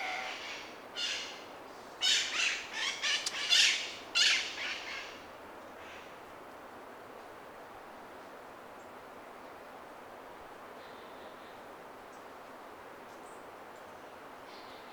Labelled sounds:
Andean Cock-of-the-rock (Rupicola peruvianus)
- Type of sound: song